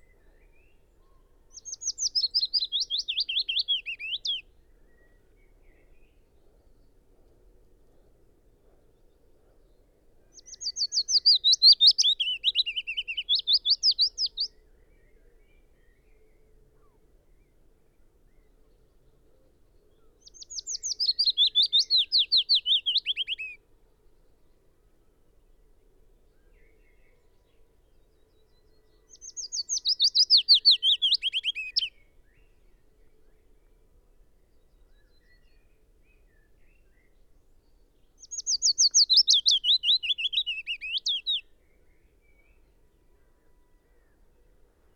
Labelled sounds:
Willow Warbler (Phylloscopus trochilus)
- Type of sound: song